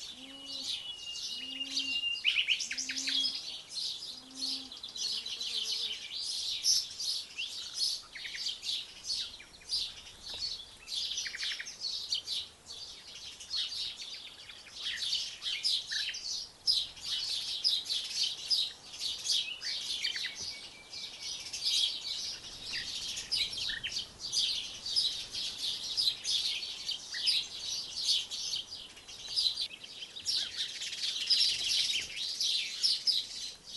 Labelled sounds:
House Sparrow (Passer domesticus)